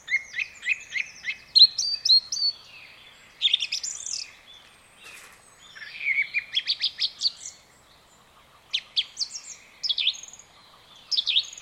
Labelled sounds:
Song Thrush (Turdus philomelos)
- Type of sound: song